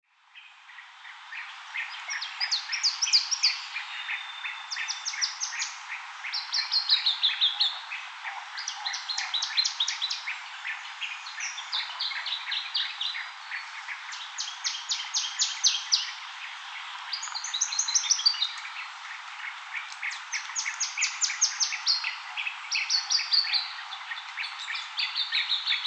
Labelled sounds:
Brown Woodland Warbler (Phylloscopus umbrovirens)
- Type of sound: song
- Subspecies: mackenzianus
- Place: Gatwamba Forest, Kenya
- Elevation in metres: 2300
- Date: 2015-11-02 10:50